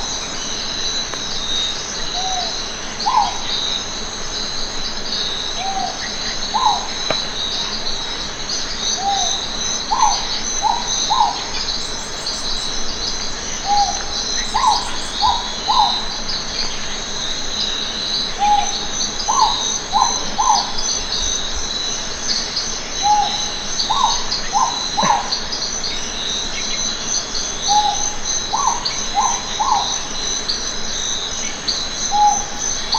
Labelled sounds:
Luzon Hawk-Owl (Ninox philippensis)
- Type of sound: song